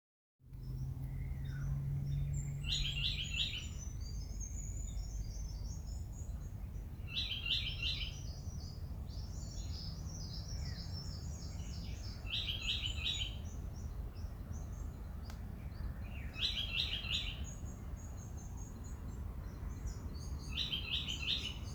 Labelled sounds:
Australian Logrunner (Orthonyx temminckii)
- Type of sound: call
- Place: Kembla Heights, Wollongong City Council, New South Wales, Australia
- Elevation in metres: 320
- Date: 2019-02-01 09:00